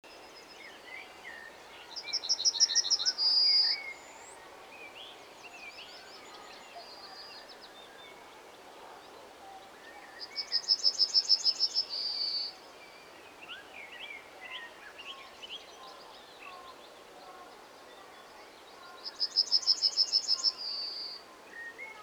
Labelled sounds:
Yellowhammer (Emberiza citrinella)
- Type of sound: song
- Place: Inowłódz, Dolina Pilicy, Poland
- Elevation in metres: 180
- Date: 2012-06-09 19:00